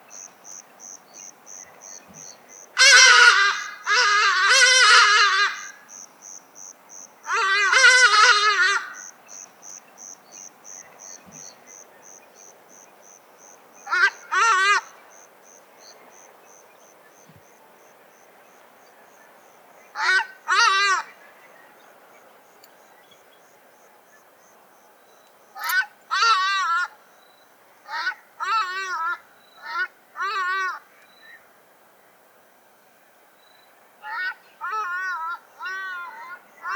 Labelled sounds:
Hadada Ibis (Bostrychia hagedash)
- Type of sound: flight call
- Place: Caio, Cacheu, Guinea-Bissau
- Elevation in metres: 0
- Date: 2020-01-17 19:17